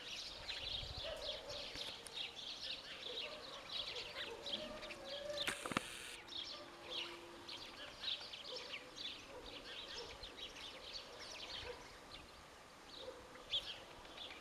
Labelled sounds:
Eurasian Tree Sparrow (Passer montanus)